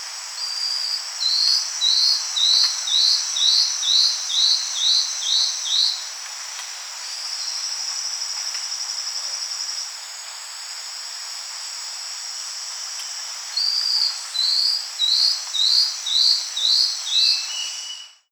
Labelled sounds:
Plain-throated Antwren (Isleria hauxwelli)
- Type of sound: song
- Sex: male
- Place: Sani Lodge, Sucumbíos, Ecuador
- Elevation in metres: 240
- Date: 2019-05-08 08:30